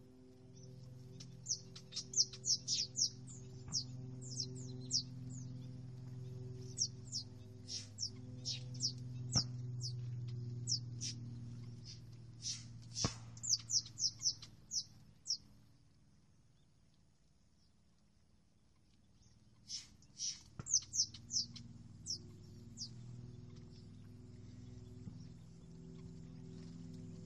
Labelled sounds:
Black-headed Weaver (Ploceus melanocephalus)